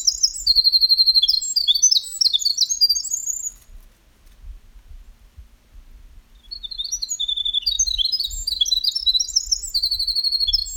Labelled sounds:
Winter Wren (Troglodytes hiemalis)
- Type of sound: song